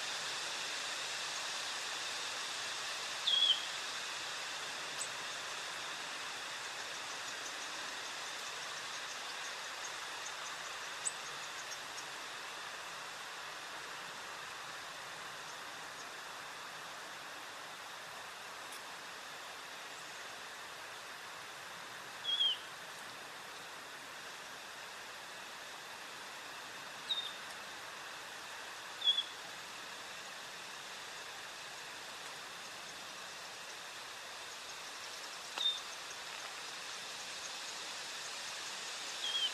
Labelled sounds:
Wood Warbler (Phylloscopus sibilatrix)
- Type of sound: call